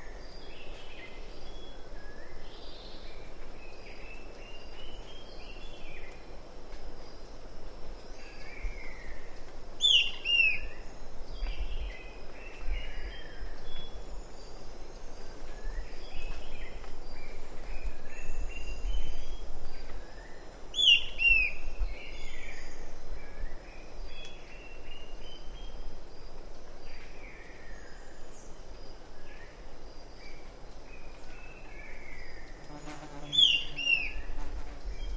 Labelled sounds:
Ringed Antpipit (Corythopis torquatus)
- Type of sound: song